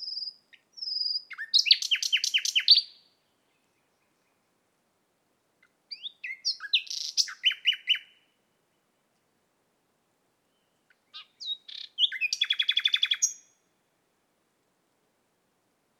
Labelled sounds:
Common Nightingale (Luscinia megarhynchos)
- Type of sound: song